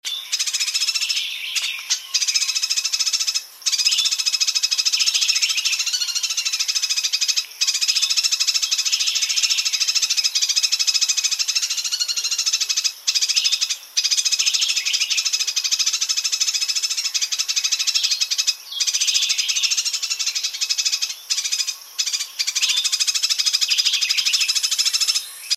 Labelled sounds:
Grey Sunbird (Cyanomitra veroxii)
- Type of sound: call
- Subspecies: veroxii
- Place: Enseleni Nature Reserve, South Africa
- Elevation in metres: 50
- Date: 2010-01-07 11:05